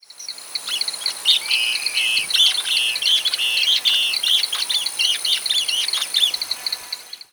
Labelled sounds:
Yellow-bellied Elaenia (Elaenia flavogaster)
- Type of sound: song, day-time song
- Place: Savane Beauséjour, Montsinéry-Tonnegrande, French Guiana
- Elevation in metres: 10
- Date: 2020-02-17 18:00